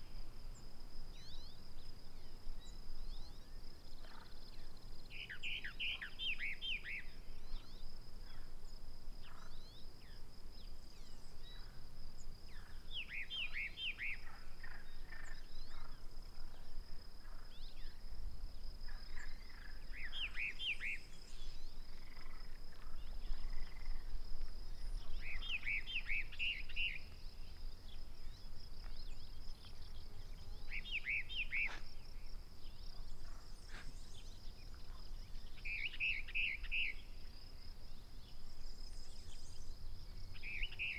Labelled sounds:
Western Orphean Warbler (Curruca hortensis)